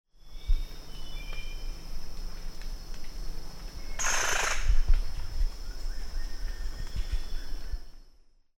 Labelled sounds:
Crimson-bellied Woodpecker (Campephilus haematogaster)
- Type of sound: flight call
- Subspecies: haematogaster
- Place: Wildsumaco, 5km NW Guagua Sumaco, Napo, Ecuador
- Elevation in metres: 1525
- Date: 2012-06-13 16:15
- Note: A pair was foraging together. I believe this call came from the female as she flew from tree to tree